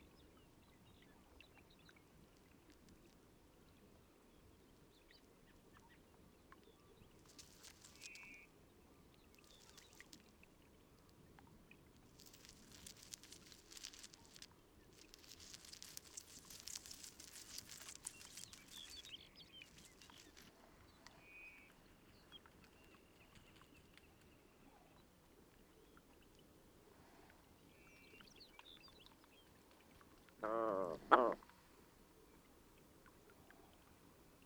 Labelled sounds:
Willow Ptarmigan (Lagopus lagopus)